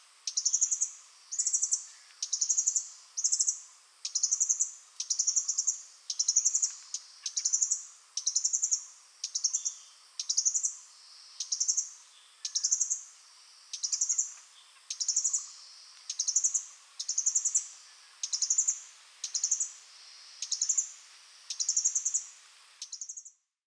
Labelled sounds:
Fire-breasted Flowerpecker (Dicaeum ignipectus)
- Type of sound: song